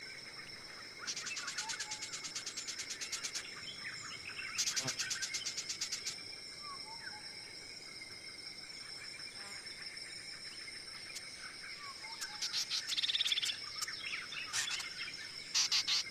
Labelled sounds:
Chattering Cisticola (Cisticola anonymus)
- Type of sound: call, song
- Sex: female, male
- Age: adult
- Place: Nyonié, Estuaire, Gabon
- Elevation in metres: 50
- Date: 2019-08-30 06:30
- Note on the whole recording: Two birds in high grass not far from the forest edge